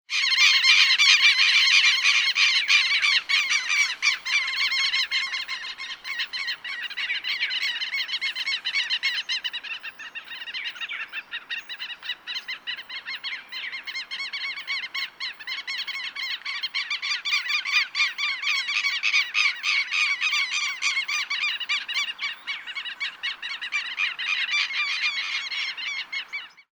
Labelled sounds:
Southern Lapwing (Vanellus chilensis)
- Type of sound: call
- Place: Cristalino Jungle Lodge, MT, Brazil
- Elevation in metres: 200
- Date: 2011-08-11 11:10